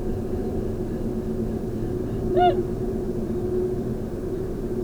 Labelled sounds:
Tundra Swan (Cygnus columbianus)
- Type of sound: nocturnal flight call
- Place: Township Of Cavan Monaghan (near Millbrook), Peterborough County, Ontario, Canada
- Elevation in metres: 260
- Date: 2022-11-10 03:30
- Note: Nocturnal Flight Call, single "whooop"